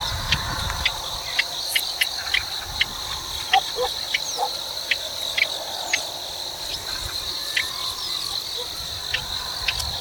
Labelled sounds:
Radde's Warbler (Phylloscopus schwarzi)
- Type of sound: call
- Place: Happy Island, Hebei, China
- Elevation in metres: 2
- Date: 2010-09-26